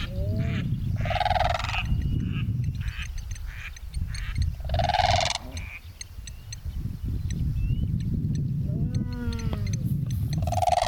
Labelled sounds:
Blue Crane (Grus paradisea)
- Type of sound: call